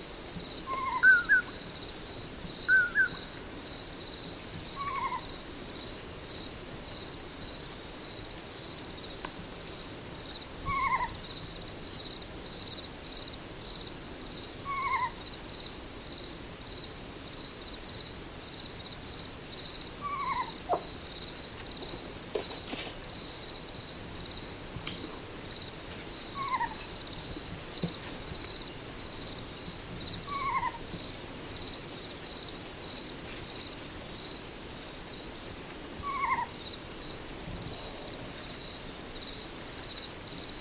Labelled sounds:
Western Screech Owl (Megascops kennicottii)
- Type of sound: call